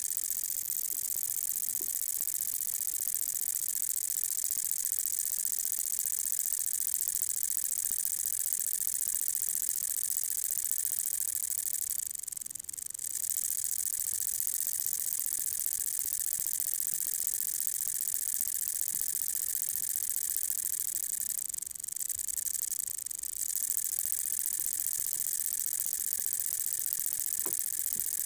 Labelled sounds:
Long-winged Conehead (Conocephalus fuscus)